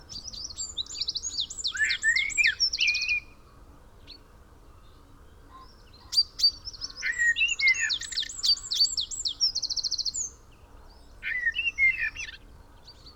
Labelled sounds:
Common Blackbird (Turdus merula)
- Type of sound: song
- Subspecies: merula
- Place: Great Britain (near Helperthorpe), North Yorkshire, England, United Kingdom
- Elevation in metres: 80
- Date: 2019-03-22 06:12
- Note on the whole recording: Blackbird song ... not filtered ... SASS used as front line mic ... background noise ... taken from extended recording